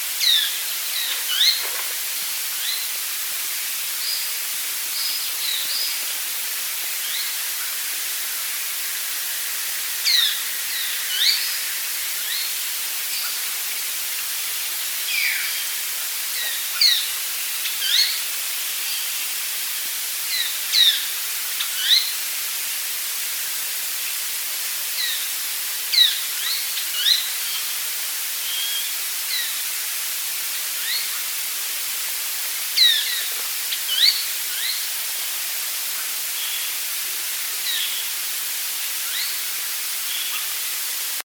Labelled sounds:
White-lored Spinetail (Synallaxis albilora)
- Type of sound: song